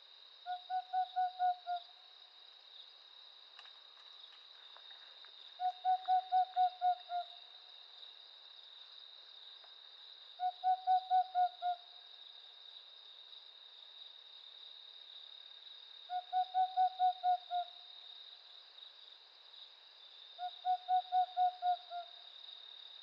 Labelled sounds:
Whiskered Screech Owl (Megascops trichopsis)
- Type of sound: song